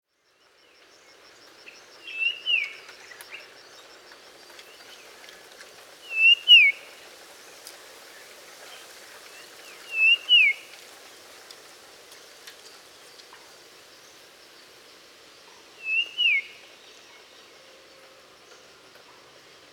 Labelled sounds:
Common Iora (Aegithina tiphia)
- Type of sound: song
- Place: Auroville, Pondicherry, Tamil Nadu, India
- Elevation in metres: 50
- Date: 2013-07-29 17:00
- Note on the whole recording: Is it an Oriental Magpie Robin or a Common Iora ? Thanks !